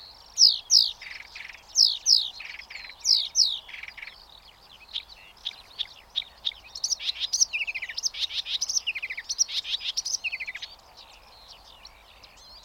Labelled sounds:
Blyth's Reed Warbler (Acrocephalus dumetorum)
- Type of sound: song